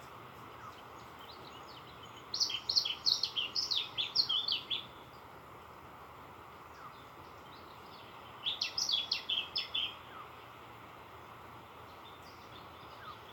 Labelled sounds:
Lemon-bellied Flyrobin (Microeca flavigaster)
- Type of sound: dawn song